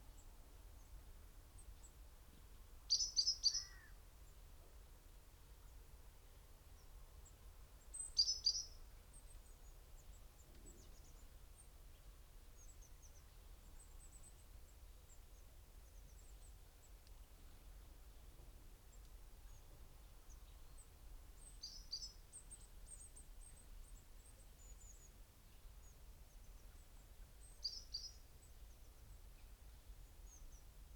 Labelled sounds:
Great Tit (Parus major)
- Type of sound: call
- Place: Ryedale District (near West Lutton), North Yorkshire, England, United Kingdom
- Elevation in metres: 100
- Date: 2009-12-10
- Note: Great tit calls ... not filtered ... parabolic ... background noise